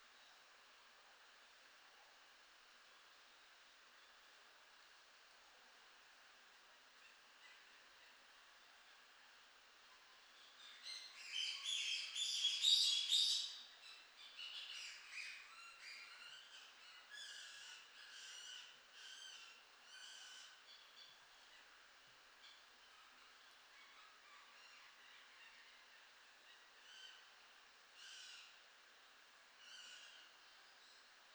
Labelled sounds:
White-collared Swift (Streptoprocne zonaris)
- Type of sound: song